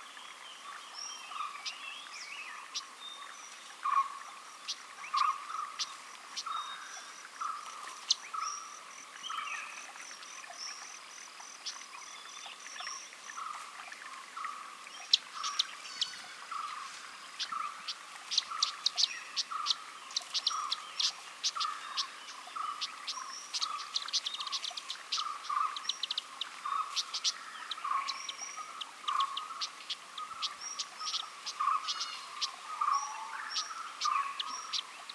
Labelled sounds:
Plain Prinia (Prinia inornata)
- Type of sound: call